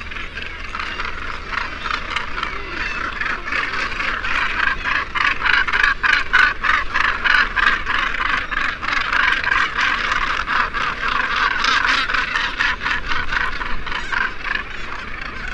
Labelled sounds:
Northern Gannet (Morus bassanus)